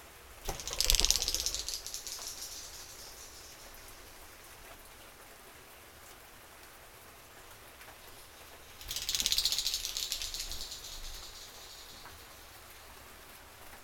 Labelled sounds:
Ameline Swiftlet (Aerodramus amelis)
- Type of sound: masl approx echo location